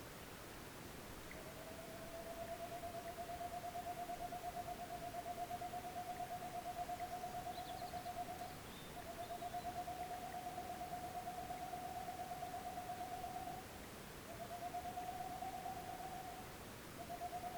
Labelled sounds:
Boreal Owl (Aegolius funereus)
- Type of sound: song
- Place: Volovec Tichovodská dolina, Slovakia
- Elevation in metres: 1202
- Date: 2012-05-11 19:53
- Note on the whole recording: No filtering